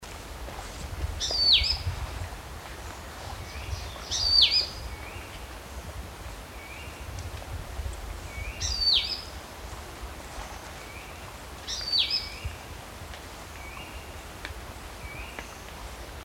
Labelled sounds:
Rufous-backed Honeyeater (Ptiloprora guisei)
- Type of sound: call
- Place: 'Ambua Lodge', Southern Highlands, Papua New Guinea
- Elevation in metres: 2030
- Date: 2006-12-25 18:15
- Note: Seen well. Tape ref. B 493-497